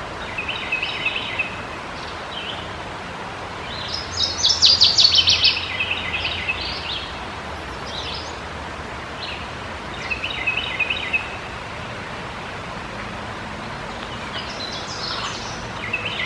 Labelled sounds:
Northern Waterthrush (Parkesia noveboracensis)